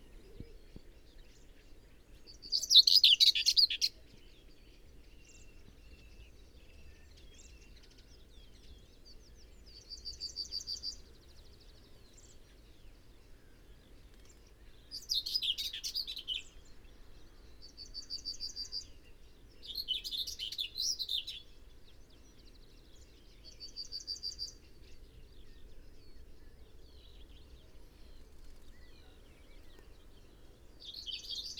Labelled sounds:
Common Whitethroat (Curruca communis)
- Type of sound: song
- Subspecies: communis
- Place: Ryedale District (near Helperthorpe), North Yorkshire, England, United Kingdom
- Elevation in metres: 80
- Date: 2022-05-29 06:26